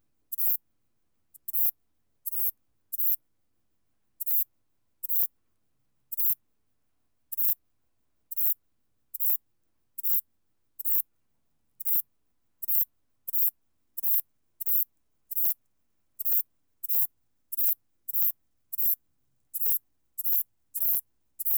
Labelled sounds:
Ephippiger diurnus
- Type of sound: calling song